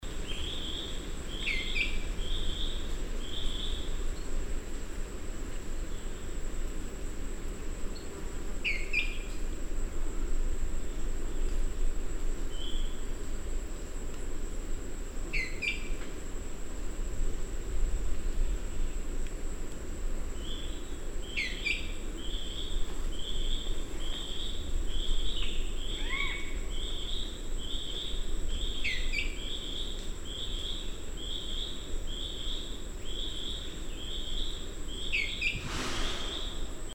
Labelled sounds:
Dwarf Tyrant-Manakin (Tyranneutes stolzmanni)
- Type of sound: song
- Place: Caxiuanã Scientific Station, Brazil
- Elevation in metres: 30
- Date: 2005-11-07 09:10